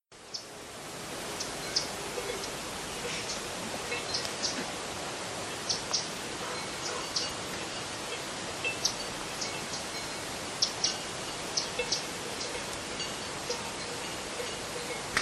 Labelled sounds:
Spotted Flycatcher (Muscicapa striata)
- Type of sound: call
- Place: Mălâncrav, Comuna Laslea, Județul Sibiu, Romania
- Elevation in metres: 460
- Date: 2019-08-04 10:00